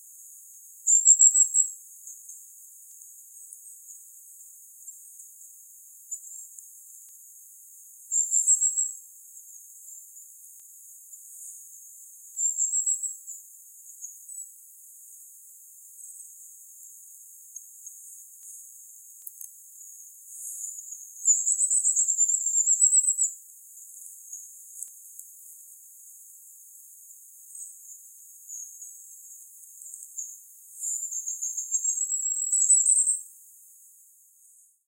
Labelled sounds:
Common Firecrest (Regulus ignicapilla)